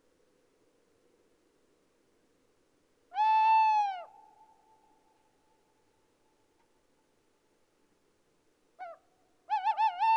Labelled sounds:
Tawny Owl (Strix aluco)
- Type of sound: song